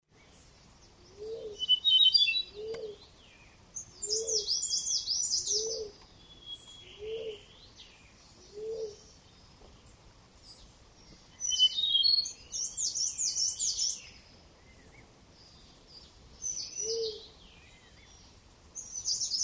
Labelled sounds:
White-tailed Robin (Myiomela leucura)
- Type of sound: call
- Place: Kolbong Forest, Darjeeling, West Bengal, India
- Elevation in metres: 2200
- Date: 2016-05-26 08:11